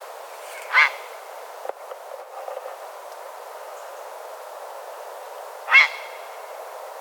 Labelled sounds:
Grey Heron (Ardea cinerea)
- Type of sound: call
- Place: Augsburg, Siebentischwald, east of past Behringer Hof, Germany
- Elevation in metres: 500
- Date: 2014-08-02 09:00